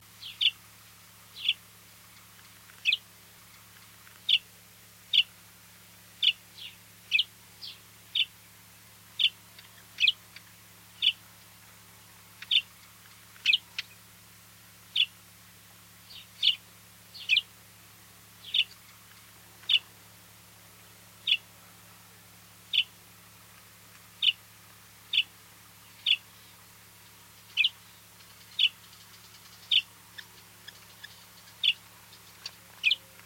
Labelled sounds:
Desert Sparrow (Passer simplex)
- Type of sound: song
- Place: Lac Yasmina, Morocco
- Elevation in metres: 750
- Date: 2012-04-27 06:00